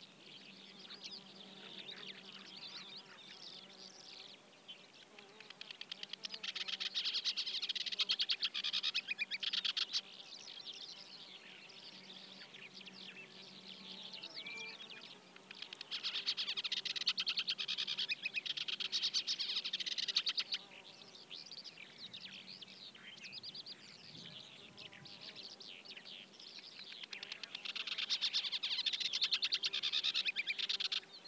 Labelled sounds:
Sykes's Warbler (Iduna rama)
- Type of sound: song